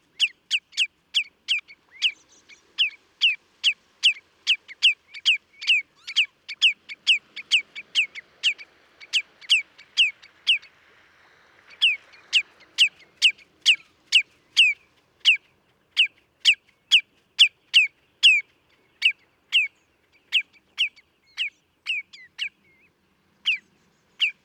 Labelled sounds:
Common Redshank (Tringa totanus)
- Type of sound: alarm call